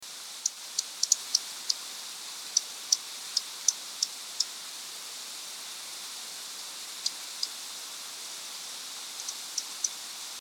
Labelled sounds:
Neddicky (Cisticola fulvicapilla)
- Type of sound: call
- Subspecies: dumicola
- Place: Harold Porter Botanical garden, Betty's Bay, Western Cape, South Africa
- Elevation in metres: 40
- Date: 2019-11-19 14:15
- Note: Feeding on ground